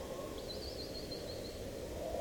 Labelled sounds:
Green Sandpiper (Tringa ochropus)
- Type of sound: nocturnal flight call
- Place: Ussac, Corrèze, Nouvelle-Aquitaine, France
- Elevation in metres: 170
- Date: 2020-11-26 02:30
- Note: Shorebird?